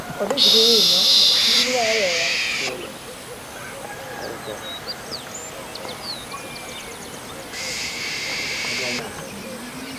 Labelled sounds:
Northern Fiscal (Lanius humeralis)
- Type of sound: call
- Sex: male
- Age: adult
- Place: Gem West (near Imbo), Rangwe, Homa Bay County, Kenya
- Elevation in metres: 1300
- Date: 2023-05-31 07:30